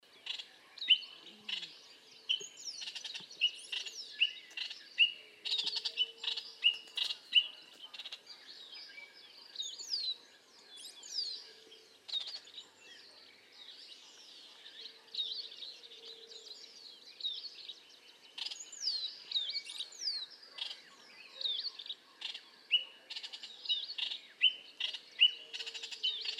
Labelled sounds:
Streak-backed Oriole (Icterus pustulatus)
- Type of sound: dawn song
- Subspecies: microstictus
- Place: Las Cabras, Álamos, Sonora, Mexico
- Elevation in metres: 300
- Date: 2018-07-21 05:20